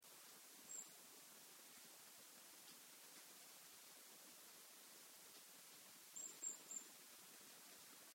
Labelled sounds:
Common Firecrest (Regulus ignicapilla)
- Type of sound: call
- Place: Netherlands Eemshaven, Groningen, Netherlands
- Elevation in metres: 0
- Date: 2010-09-24